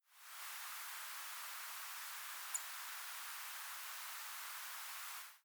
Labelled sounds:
Song Thrush (Turdus philomelos)
- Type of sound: nocturnal flight call
- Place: Nordfriesland (near List), Schleswig-Holstein, Germany
- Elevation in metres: 10
- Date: 2021-10-14 21:30